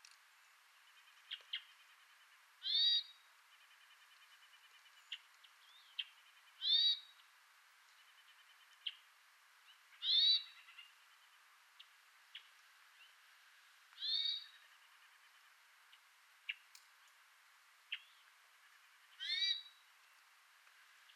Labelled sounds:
Hermit Thrush (Catharus guttatus)